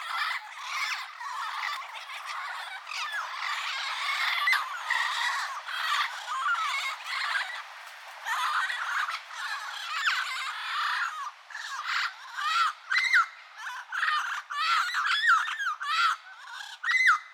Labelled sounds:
Yellow-headed Amazon (Amazona oratrix)
- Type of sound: call